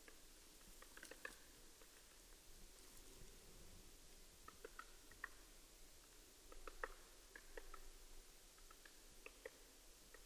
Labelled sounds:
Hazel Grouse (Tetrastes bonasia)
- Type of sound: song